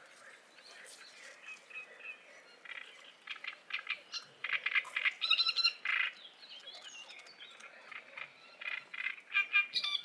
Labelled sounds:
Great Reed Warbler (Acrocephalus arundinaceus)
- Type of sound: song